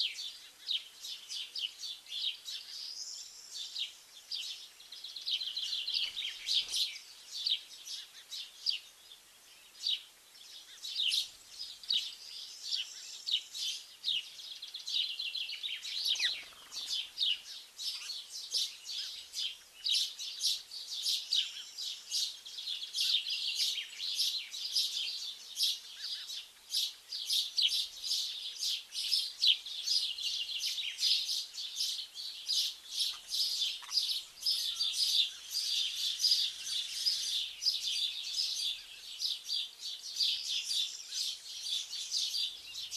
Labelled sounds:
House Sparrow (Passer domesticus)